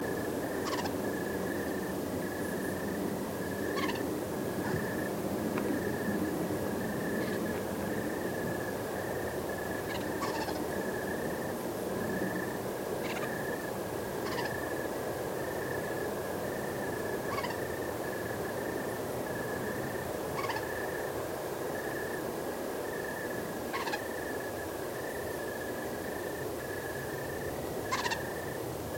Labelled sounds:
Western Screech Owl (Megascops kennicottii)
- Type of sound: begging call
- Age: juvenile
- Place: Winston Springs, San Gabriel Mountains, Los Angeles County, California, United States
- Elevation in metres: 2000
- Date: 2015-07-26 21:35
- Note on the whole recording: Fledgling western screech owls recorded near a spring on a north-facing slope in an area that partially burned in 2009. Habitat: White fir, sugar pine, Jeffrey pine, canyon live oak, and incense cedar. Loud crickets are also audible. Equipment: Olympus LS-10S, Sennheiser ME62 microphone, and a Telinga 22 inch dish. Modifications to the file: cropped